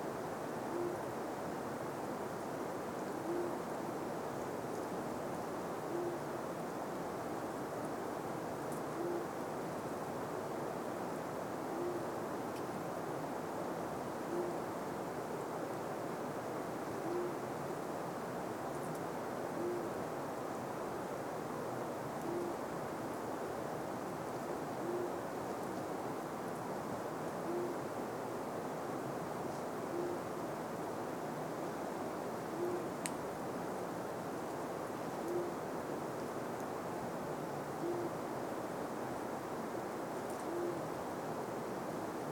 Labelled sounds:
Long-eared Owl (Asio otus)
- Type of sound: song